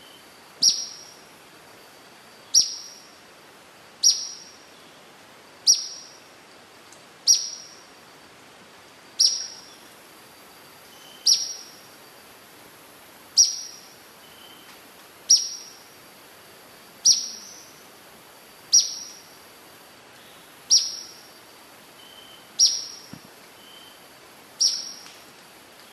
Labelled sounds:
Ornate Flycatcher (Myiotriccus ornatus)
- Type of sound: call